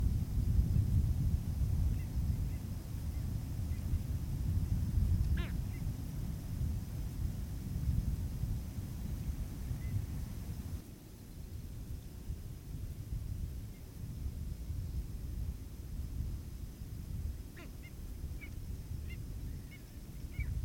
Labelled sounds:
Andean Flamingo (Phoenicoparrus andinus)
- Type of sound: call
- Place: Tijucas, Santa Catarina, Brazil
- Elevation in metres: 0
- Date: 2018-05-08 09:30